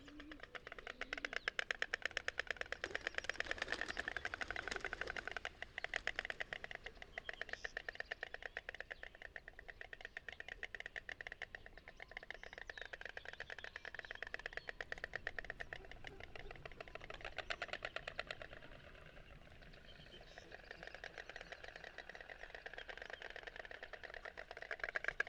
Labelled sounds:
White Stork (Ciconia ciconia)
- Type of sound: bill clapping